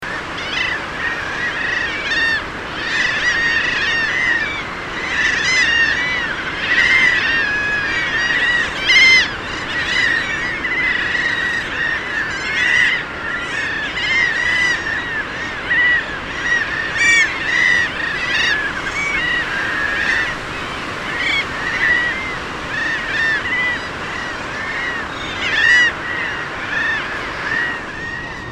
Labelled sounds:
Grey Gull (Leucophaeus modestus)
- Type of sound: call
- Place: Lagunas de Mejia, Arequipa, Peru
- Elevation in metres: 0
- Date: 2009-11-14 09:00
- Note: calls from a very large flock; lots of ocean noise in the background